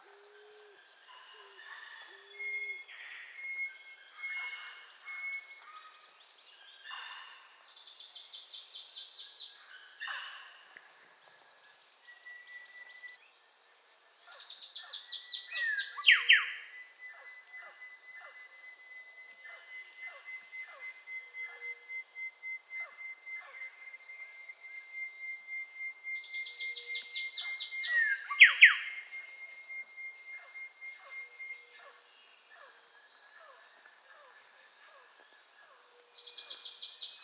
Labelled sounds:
Black-throated Antbird (Myrmophylax atrothorax)